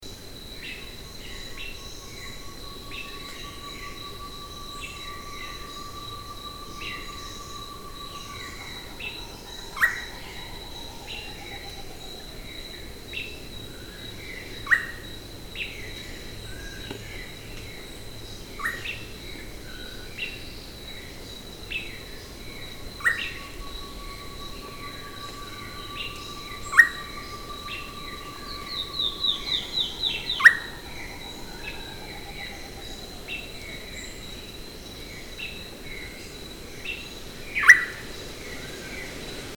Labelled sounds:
Short-tailed Antthrush (Chamaeza campanisona)
- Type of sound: call, song
- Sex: female, male
- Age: adult
- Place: RPPN Serra Bonita, Brazil
- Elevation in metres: 850
- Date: 2020-08-02 07:30
- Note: Two birds. The closer one calling and the other singing